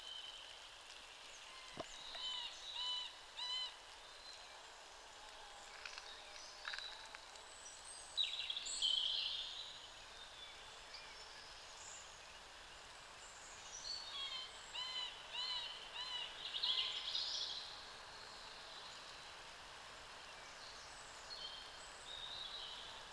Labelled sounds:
Middle Spotted Woodpecker (Dendrocoptes medius)
- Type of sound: song
- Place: Braize, Allier, Auvergne, France
- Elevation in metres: 220
- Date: 2020-02-25 05:45